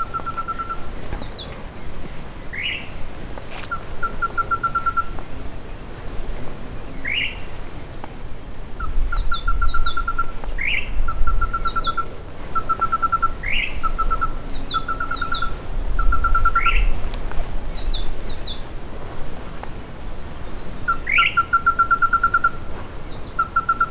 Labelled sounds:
Green Tinkerbird (Pogoniulus simplex)
- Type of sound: song